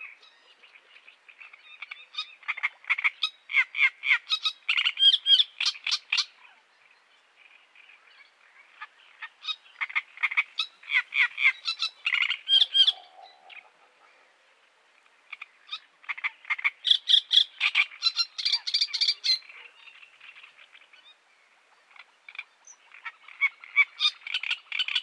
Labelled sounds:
Great Reed Warbler (Acrocephalus arundinaceus)
- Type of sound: song